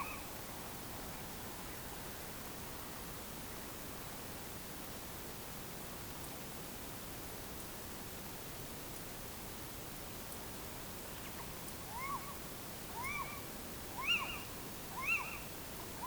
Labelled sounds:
Little Owl (Athene noctua)